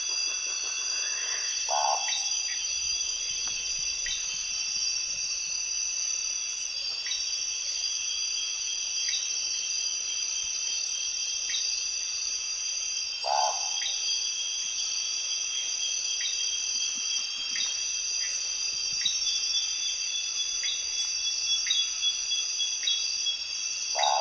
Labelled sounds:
Moluccan Scops Owl (Otus magicus)
- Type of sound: song
- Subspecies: leucospilus
- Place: Weda, Central Halmahera, North Maluku, Indonesia
- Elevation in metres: 200
- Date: 2013-09-17 20:00